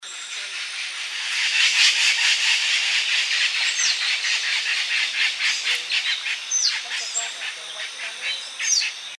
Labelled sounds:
White-fronted Amazon (Amazona albifrons)
- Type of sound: call
- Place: Finca Patracinio, Retalhuleu, Guatemala
- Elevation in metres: 750
- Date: 2013-03-05 07:30
- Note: Several birds seen from the canopy tower